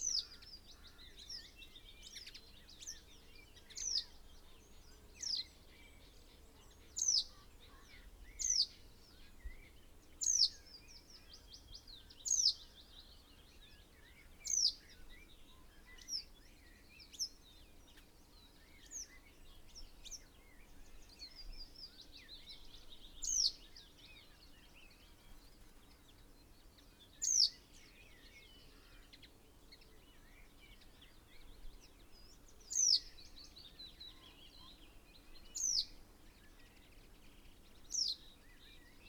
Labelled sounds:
Western Yellow Wagtail (Motacilla flava)